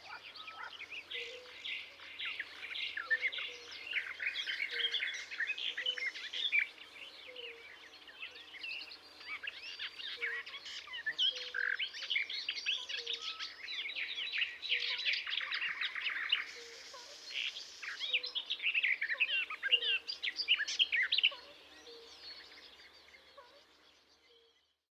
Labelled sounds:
Garden Warbler (Sylvia borin)
- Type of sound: song